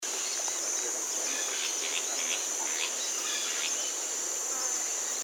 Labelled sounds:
Black-tailed Tityra (Tityra cayana)
- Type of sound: call
- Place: Isla Islandia, Loreto, Peru
- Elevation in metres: 80
- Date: 2013-07-31 08:00
- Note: Natural vocalizations from a pair (presumably the male vocalizing) in a small tree near village on old river island